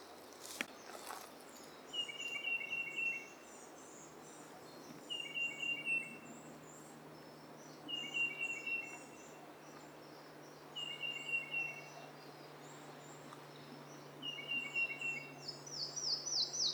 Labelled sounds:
Yellow-throated Warbler (Setophaga dominica)
- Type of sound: song